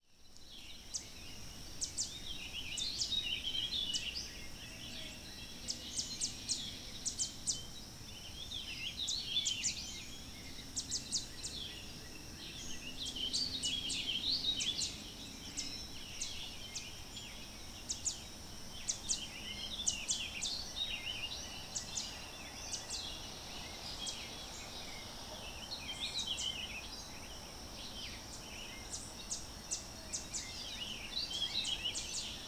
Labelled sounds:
American Yellow Warbler (Setophaga aestiva)
- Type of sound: begging call
- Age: juvenile
- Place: Lower Moreland (near Bryn Athyn), Montgomery County, Pennsylvania, United States
- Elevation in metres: 60
- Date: 2022-09-19 09:13